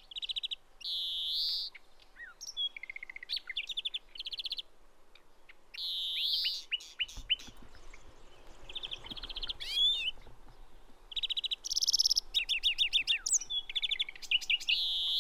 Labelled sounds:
European Greenfinch (Chloris chloris)